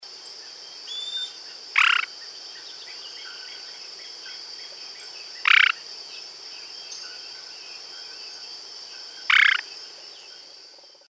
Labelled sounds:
Small-headed Elaenia (Elaenia sordida)
- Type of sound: Call
- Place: Reserva Volta Velha, Itapoá, SC, Brazil
- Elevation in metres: 10
- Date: 2002-08-29 13:21
- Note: Marshy area beside pousada. Same bird as in XC332196